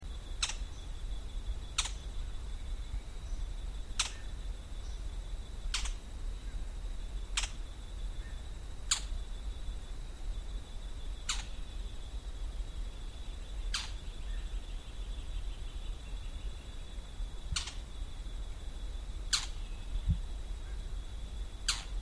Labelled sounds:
Canebrake Groundcreeper (Clibanornis dendrocolaptoides)
- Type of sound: call
- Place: Caratuva, Parque Nacional das Araucárias, Ponte Serrada, Santa Catarina, Brazil
- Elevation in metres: 1000
- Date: 2008-10-18